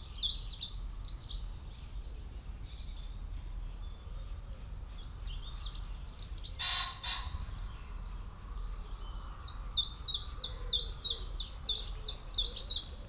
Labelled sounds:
Common Chiffchaff (Phylloscopus collybita)
- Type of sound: song